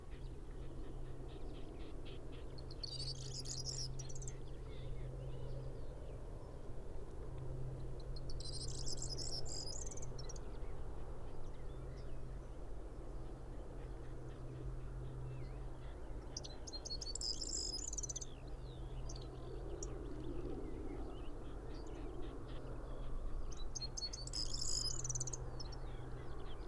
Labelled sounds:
Corn Bunting (Emberiza calandra)
- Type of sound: call, song
- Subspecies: calandra
- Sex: male
- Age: adult
- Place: Ryedale District (near West Lutton), North Yorkshire, England, United Kingdom
- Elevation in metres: 90
- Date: 2022-04-11 08:56